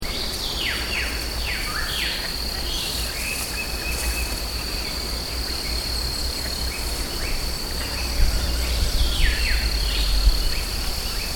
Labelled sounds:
Rusty-breasted Whistler (Pachycephala fulvotincta)
- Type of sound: call, song
- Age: adult
- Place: Danau Ranamese, Kabupaten Manggarai Timur, Nusa Tenggara Timur, Indonesia
- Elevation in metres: 1200
- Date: 2002-07-25 09:30
- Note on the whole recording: Recorded on walk through forest to the lake. As the bird not seen a little unsure of Pachycephala species, but best match to other XC recordings. Recorded with Sony Minidisc recorder MZ-R700. Audio transferred to computer via an iMic and recorded in aiff format; normalized; later reprocessed to mp3